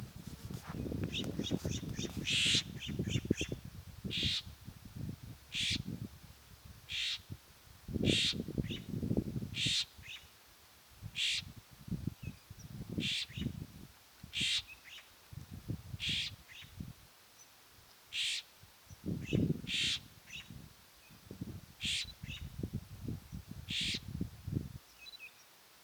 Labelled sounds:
Florida Scrub Jay (Aphelocoma coerulescens)
- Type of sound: call
- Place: Carter Creek Tract, Lake Wales Ridge Wildlife & Environmental Area, Avon Park, Highlands County, Florida, United States
- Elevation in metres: 30
- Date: 2016-10-25 11:00
- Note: Natural vocalizations of two Florida Scrub Jays Recorded using Nokia Lumia 635 with Audio Recorder HiFi app; edited with Audacity: high-pass filter and volume amplification. Track length trimmed as much of original recording is silent as birds foraged and watched me